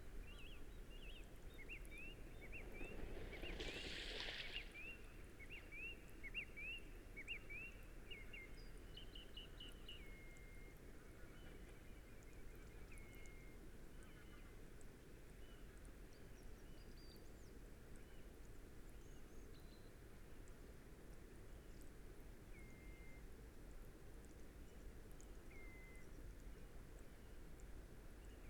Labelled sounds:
Greylag Goose (Anser anser)
- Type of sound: call